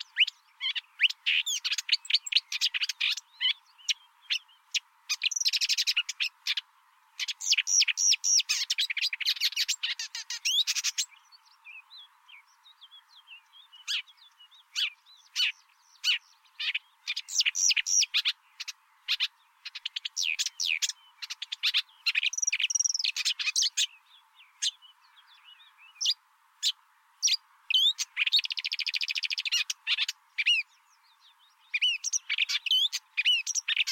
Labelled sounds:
Marsh Warbler (Acrocephalus palustris)
- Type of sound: song